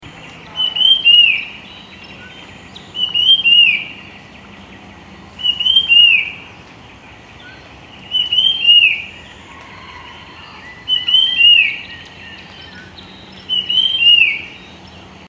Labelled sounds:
Puff-throated Babbler (Pellorneum ruficeps)
- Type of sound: call
- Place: Tambon Nam Nao, Amphoe Nam Nao, Chang Wat Phetchabun, Thailand
- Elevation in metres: 850
- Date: 2017-02-10 06:30